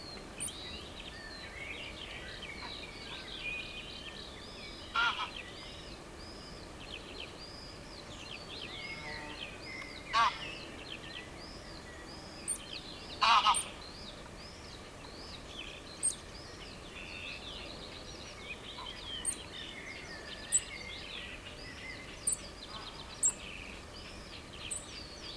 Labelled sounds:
Eurasian Nuthatch (Sitta europaea)
- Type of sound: call, flight call
- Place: Gedser Odde, Gedser Point, most southern point of Scandinavia, Denmark
- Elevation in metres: 4
- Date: 2010-07-04 06:28
- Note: Listen for the short "si . . . si . . si . .si" calls - frequency increasing towards end of recording. First calls is when the bird is perching then it takes off towards end